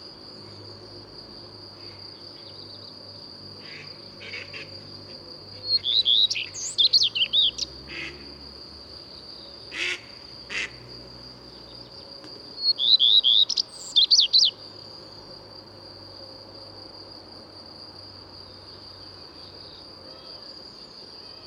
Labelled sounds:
Common Redstart (Phoenicurus phoenicurus)
- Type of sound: song